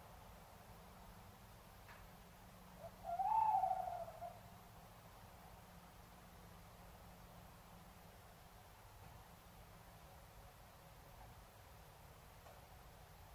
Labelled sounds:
Tawny Owl (Strix aluco)
- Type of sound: song